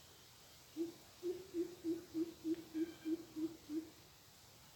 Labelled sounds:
Pheasant Coucal (Centropus phasianinus)
- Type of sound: call
- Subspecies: melanurus
- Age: adult
- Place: Lee Point, Darwin Municipality, Northern Territory, Australia
- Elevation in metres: 10
- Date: 2021-12-12 11:06